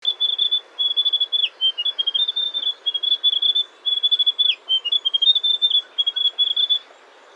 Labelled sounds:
Grey Gerygone (Gerygone igata)
- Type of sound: song
- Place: Whangaparaoa, Auckland, Auckland, New Zealand
- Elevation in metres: 10
- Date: 2013-10-02 08:00